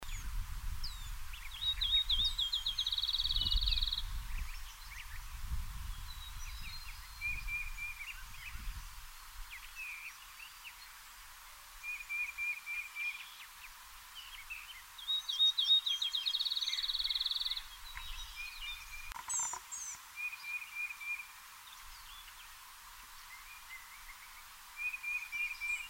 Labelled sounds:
Field Sparrow (Spizella pusilla)
- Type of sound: song
- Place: Hisle Park, United States
- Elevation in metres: 300
- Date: 2015-04-16